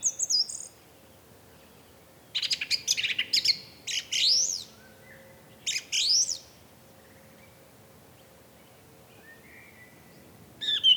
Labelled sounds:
Song Thrush (Turdus philomelos)
- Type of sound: song